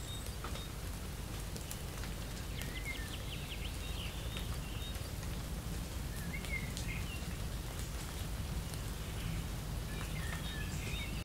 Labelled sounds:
Common Blackbird (Turdus merula)
- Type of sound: nest call